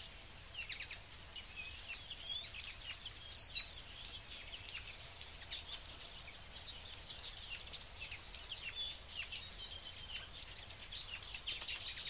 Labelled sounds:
Common Linnet (Linaria cannabina)